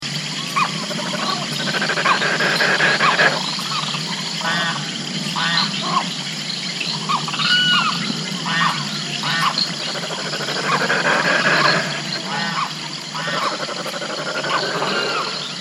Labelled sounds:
South American Snipe (Gallinago paraguaiae)
- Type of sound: Instrumental song
- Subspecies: paraguaiae
- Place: Close to Trinidad, along road to San Javier, Beni, Bolivia
- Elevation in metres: 125
- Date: 1997-02-19 19:15